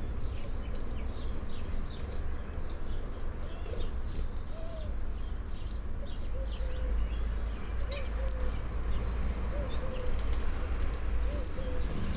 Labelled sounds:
Dunnock (Prunella modularis)
- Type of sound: call